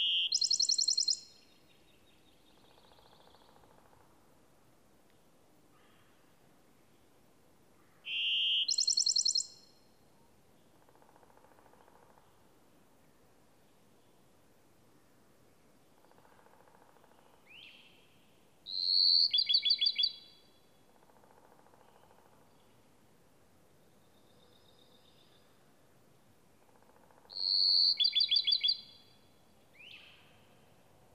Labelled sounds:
Bachman's Sparrow (Peucaea aestivalis)
- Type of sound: song